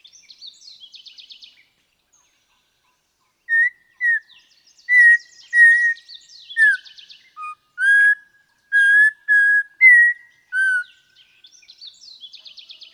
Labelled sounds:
Audubon's Oriole (Icterus graduacauda)
- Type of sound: song